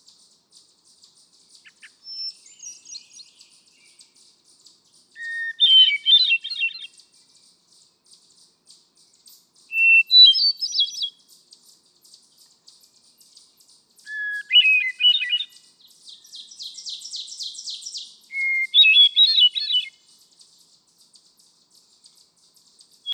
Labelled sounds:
Hermit Thrush (Catharus guttatus)
- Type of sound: song